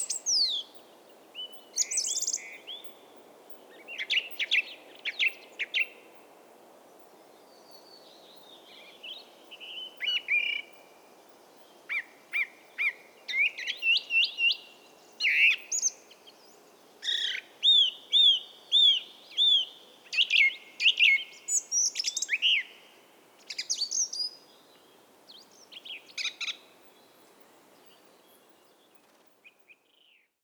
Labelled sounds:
Song Thrush (Turdus philomelos)
- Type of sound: song